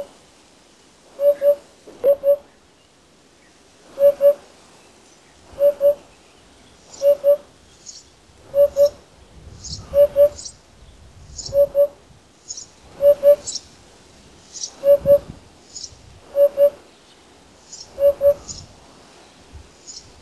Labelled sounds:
Eurasian Hoopoe (Upupa epops)
- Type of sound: song